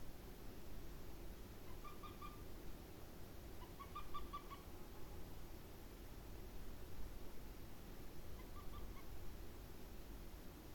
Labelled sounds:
Common Moorhen (Gallinula chloropus)
- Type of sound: nocturnal flight call
- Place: Region Hannover (near Uetze), Niedersachsen, Germany
- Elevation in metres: 60
- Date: 2021-03-17 03:55
- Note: NocMig Recording at home